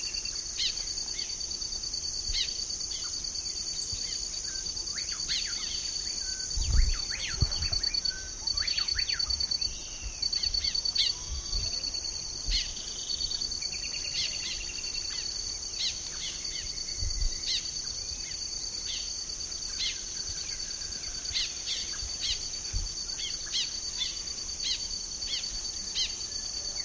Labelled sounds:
Crimson-backed Tanager (Ramphocelus dimidiatus)
- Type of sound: call